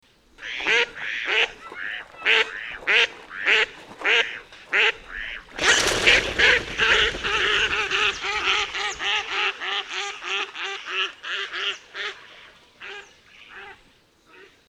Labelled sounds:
Yellow-billed Duck (Anas undulata)
- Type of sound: call
- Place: Lake Awassa, Ethiopia
- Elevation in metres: 1700
- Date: 2015-01-09 15:00
- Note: calls from a small flock of birds first on the water and then in flight after flushing, at the edge of a large lake